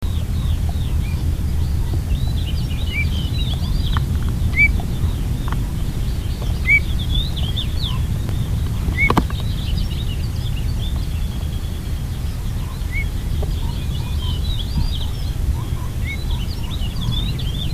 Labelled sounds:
Eurasian Bullfinch (Pyrrhula pyrrhula)
- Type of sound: call
- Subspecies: cassinii
- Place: Ust-Kamchatsky District, Kamchatka Krai, Russian Federation
- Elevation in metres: 0
- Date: 2008-06-22 11:00